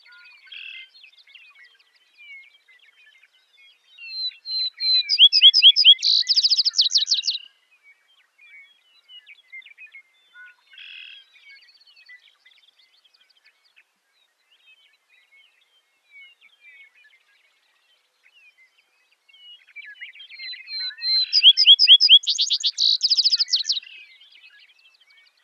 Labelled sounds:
Vesper Sparrow (Pooecetes gramineus)
- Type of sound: song